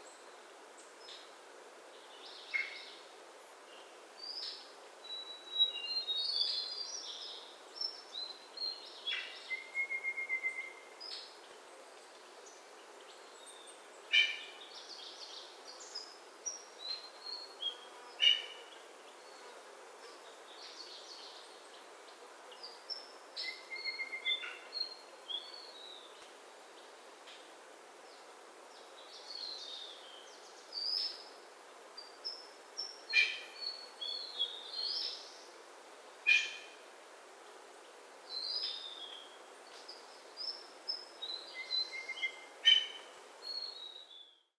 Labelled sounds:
Lady Amherst's Pheasant (Chrysolophus amherstiae)